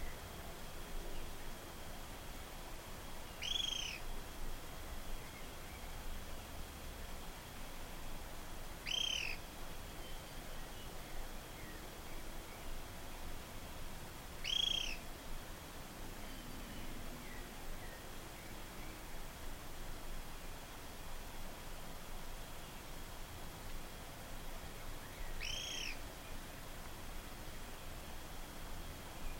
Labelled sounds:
Pale-eyed Pygmy Tyrant (Atalotriccus pilaris)
- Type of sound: song